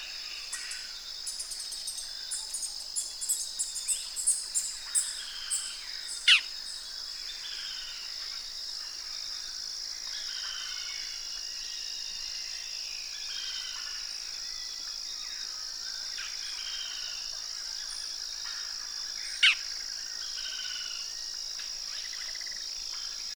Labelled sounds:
Black-billed Seed Finch (Sporophila atrirostris)
- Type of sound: call